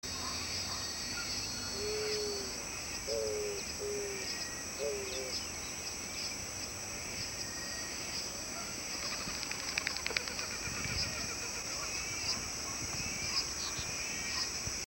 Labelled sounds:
Eared Dove (Zenaida auriculata)
- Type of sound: song
- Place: Near Arroio Pelotas - Pelotas, Rio Grande do Sul, Brazil
- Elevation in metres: 0
- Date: 2008-02-23 08:40